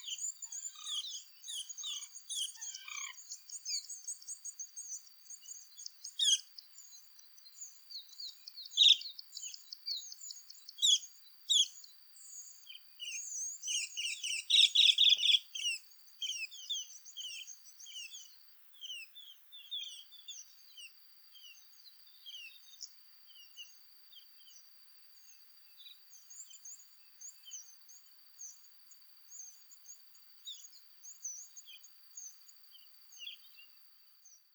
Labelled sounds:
Grey-capped Social Weaver (Pseudonigrita arnaudi)
- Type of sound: call